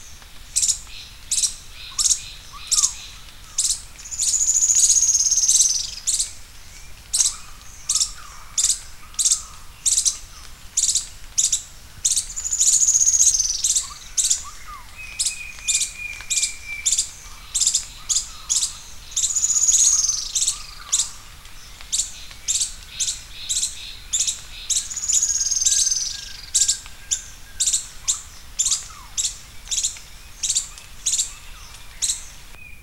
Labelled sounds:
Olive Spinetail (Cranioleuca obsoleta)